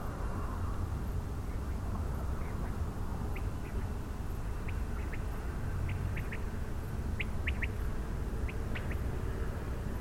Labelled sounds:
Common Quail (Coturnix coturnix)
- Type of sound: nocturnal flight call
- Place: Fléron, Liège, Wallonie, Belgium
- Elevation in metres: 200
- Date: 2022-08-09 02:16